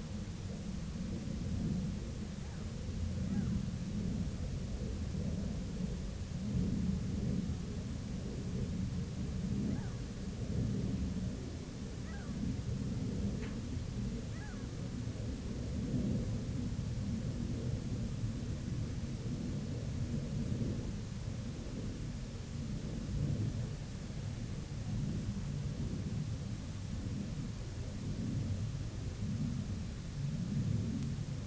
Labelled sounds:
Mediterranean Gull (Ichthyaetus melanocephalus)